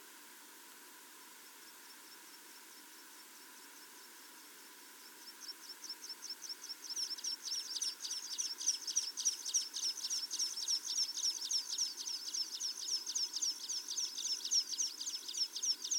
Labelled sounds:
Water Pipit (Anthus spinoletta)
- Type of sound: song